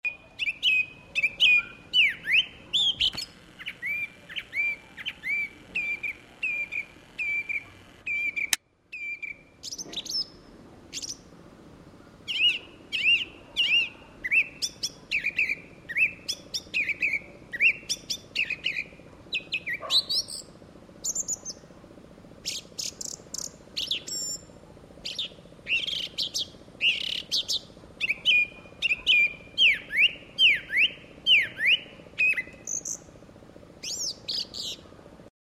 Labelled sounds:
Song Thrush (Turdus philomelos)
- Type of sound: song
- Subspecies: philomelos
- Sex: male
- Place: Toky, Pidvolochys'kyi district, Ternopil's'ka oblast, Ukraine
- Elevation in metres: 50
- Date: 2013-07-06 19:00